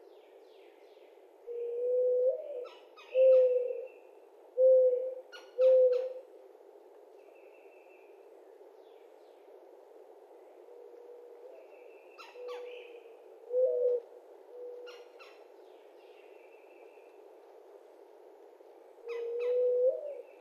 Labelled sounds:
Mourning Dove (Zenaida macroura)
- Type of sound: song